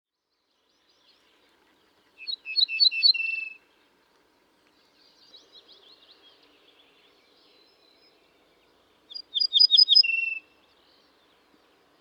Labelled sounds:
Ortolan Bunting (Emberiza hortulana)
- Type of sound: song
- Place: Biebrza National Park, Poland
- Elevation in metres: 110
- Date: 2016-05-12 09:56